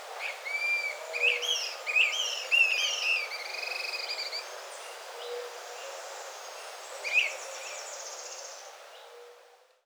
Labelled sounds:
Dusky-capped Flycatcher (Myiarchus tuberculifer)
- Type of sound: call
- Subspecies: nigriceps
- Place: Mindo (near San Carlos), Cantón San Miguel de Los Bancos, Pichincha, Ecuador
- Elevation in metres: 1300
- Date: 2023-01-06 10:00